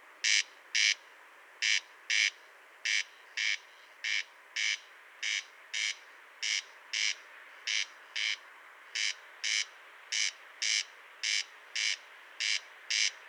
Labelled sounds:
Corn Crake (Crex crex)
- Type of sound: song